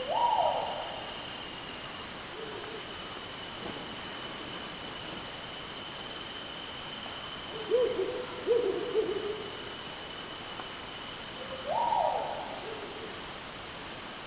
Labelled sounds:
African Wood Owl (Strix woodfordii)
- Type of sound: call